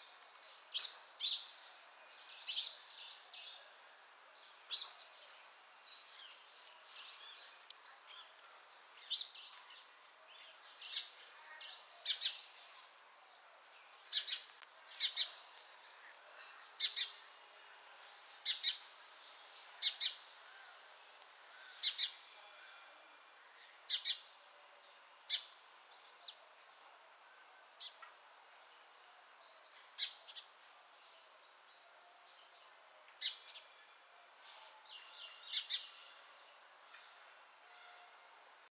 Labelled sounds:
House Sparrow (Passer domesticus)
- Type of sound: call